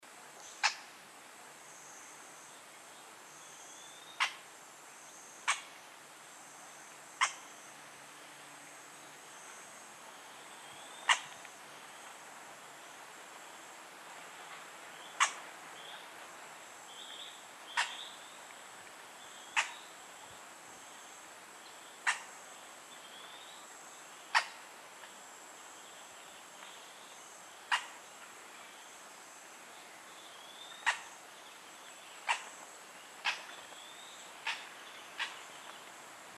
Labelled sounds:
Peruvian Recurvebill (Syndactyla ucayalae)
- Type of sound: call
- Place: Rio Chandless, Parque Estadual Chandless, Manoel Urbano, Acre, Brazil
- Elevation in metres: 190
- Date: 2008-02-16 13:20
- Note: DCB 602-9